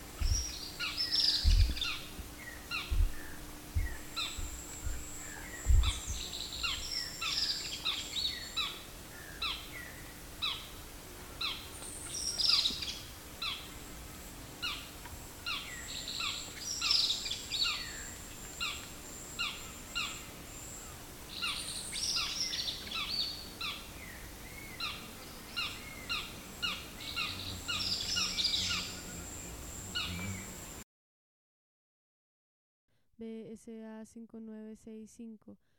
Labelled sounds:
Sulphury Flycatcher (Tyrannopsis sulphurea)